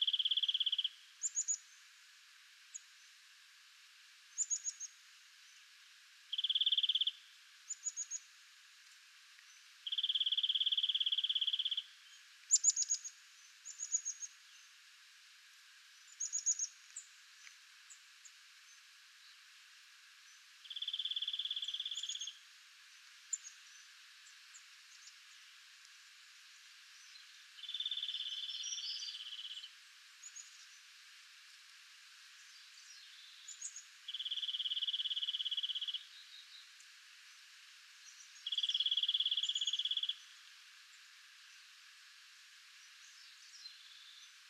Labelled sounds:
Bridled Titmouse (Baeolophus wollweberi)